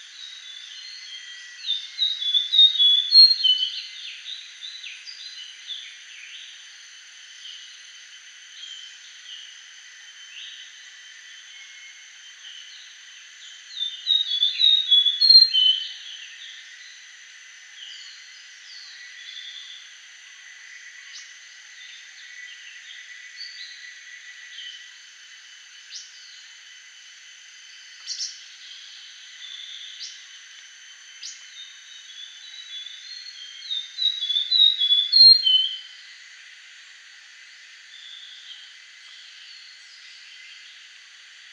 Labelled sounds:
Brown Fulvetta (Alcippe brunneicauda)
- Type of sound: song